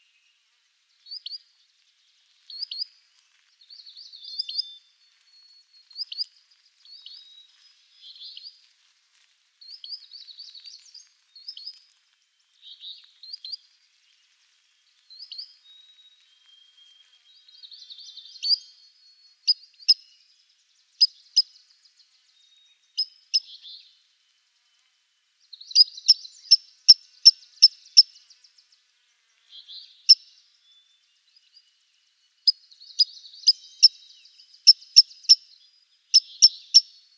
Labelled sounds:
Solitary Sandpiper (Tringa solitaria)
- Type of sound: call